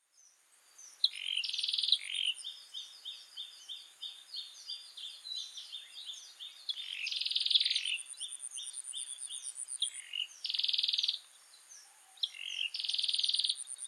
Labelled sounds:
Dark-necked Tailorbird (Orthotomus atrogularis)
- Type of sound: song
- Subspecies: nitidus
- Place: Nong Pen, Vientiane Prefecture, Laos
- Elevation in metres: 170
- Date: 2022-08-13 08:30